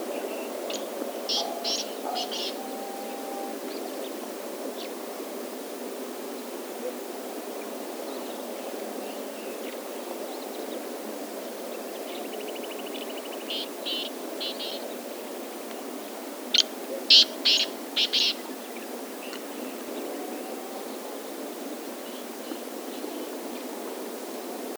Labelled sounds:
Black Francolin (Francolinus francolinus)
- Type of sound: song